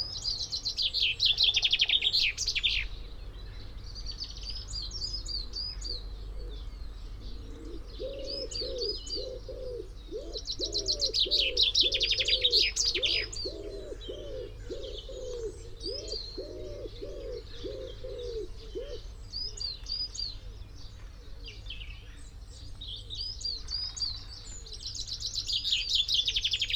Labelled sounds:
Common Chaffinch (Fringilla coelebs)
- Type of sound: song